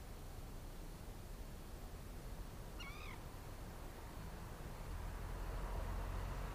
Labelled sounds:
Common Tern (Sterna hirundo)
- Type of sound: nocturnal flight call
- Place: Saint-Avertin, Indre-et-Loire, Centre-Val de Loire, France
- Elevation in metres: 80
- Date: 2020-05-19 00:25